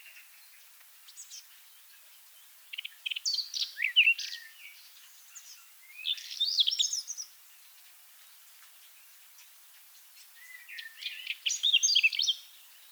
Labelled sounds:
Whinchat (Saxicola rubetra)
- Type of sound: song